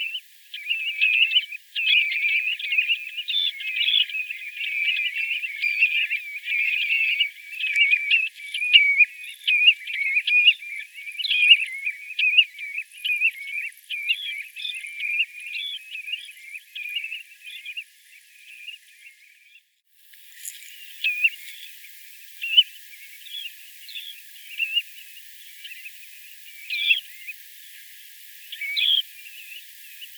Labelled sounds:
Common Ringed Plover (Charadrius hiaticula)
- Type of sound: flight call